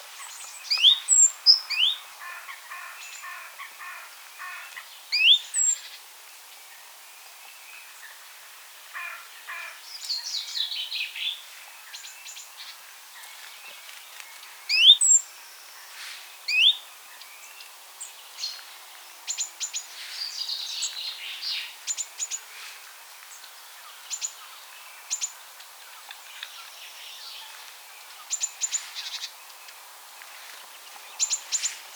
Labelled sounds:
Great Tit (Parus major)
- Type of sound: "duit" call, call
- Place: Lachaussée, Meuse, Grand Est, France
- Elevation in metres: 220
- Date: 2019-02-17 09:00